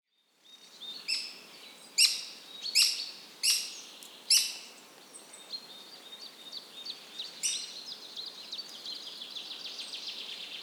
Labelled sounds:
Great Spotted Woodpecker (Dendrocopos major)
- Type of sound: call
- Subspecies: poelzami
- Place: Darkesh, Maneh Va Samalqan, North Khorasan Province, Iran
- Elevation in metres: 1800
- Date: 2022-04-30 11:35